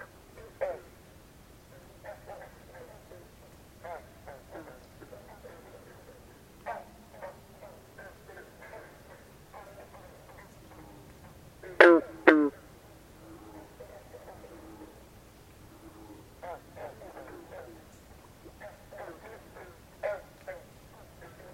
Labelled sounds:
Bronze Frog (Aquarana clamitans)
- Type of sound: advertisement call